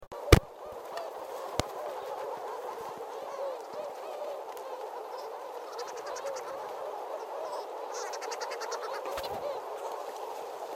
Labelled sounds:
Blue Petrel (Halobaena caerulea)
- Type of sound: song
- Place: Archipielago Diego Ramirez, Chile
- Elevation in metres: 20
- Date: 2018-04-01 21:00
- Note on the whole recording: La grabación no tiene ninguna modificación y se realizó en la noche. Realizada en la Isla Gonzalo en el Archipiélago Diego Ramírez, la grabación se realizó sobre la entrada de una de las cuevas donde estas aves pasan el día y durante las noches salen desde estas cuevas y empiezan a sobrevolar